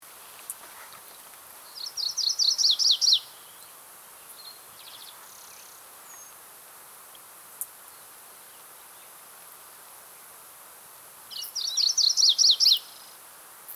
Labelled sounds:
MacGillivray's Warbler (Geothlypis tolmiei)
- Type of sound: song
- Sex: male
- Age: adult
- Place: BIg Creek area, Lander County, Nevada, United States
- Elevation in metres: 2100
- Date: 2023-06-20 07:00
- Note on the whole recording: About 15m away in sagebrush slope with scattered pinyon and juniper